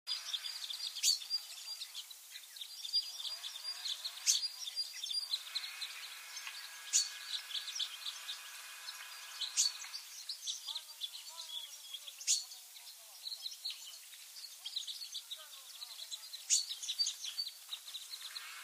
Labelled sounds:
Common Chaffinch (Fringilla coelebs)
- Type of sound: call
- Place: refugio de la serpiente, estepa, Sevilla, Andalucía, Spain
- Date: 2015-12-21